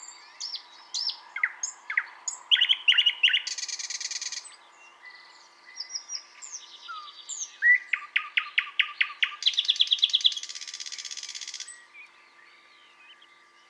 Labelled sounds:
Thrush Nightingale (Luscinia luscinia)